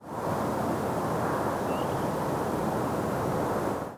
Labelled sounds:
Water Rail (Rallus aquaticus)
- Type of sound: nocturnal flight call
- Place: Tartu, Tartu City, Tartu maakond, Estonia
- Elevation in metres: 70
- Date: 2020-04-08 23:30